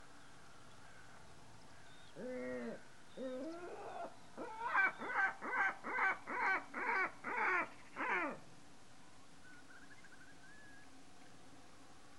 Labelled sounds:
Great Black-backed Gull (Larus marinus)
- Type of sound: call
- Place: Ballyvoge, Cork, County Cork, Ireland
- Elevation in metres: 20
- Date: 2022-08-17 07:00